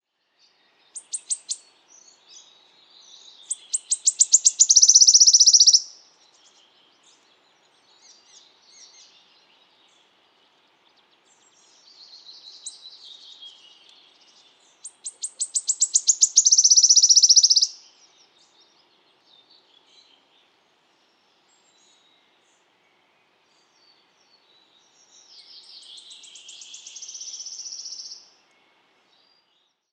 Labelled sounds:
Wood Warbler (Phylloscopus sibilatrix)
- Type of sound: song
- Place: Bådahällan, Umeå Municipality, Västerbotten County, Sweden
- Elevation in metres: 0
- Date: 2023-05-25 07:00